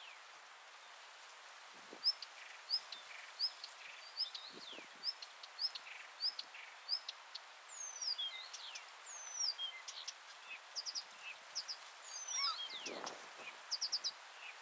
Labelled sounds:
Blyth's Reed Warbler (Acrocephalus dumetorum)
- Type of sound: song